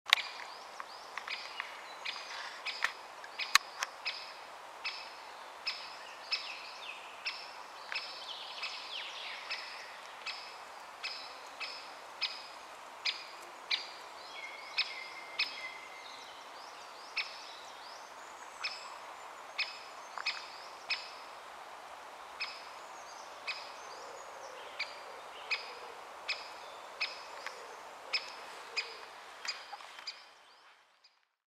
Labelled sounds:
Great Spotted Woodpecker (Dendrocopos major)
- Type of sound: alarm call
- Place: Perlacher Forst, Oberbayern, Bayern, Germany
- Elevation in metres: 550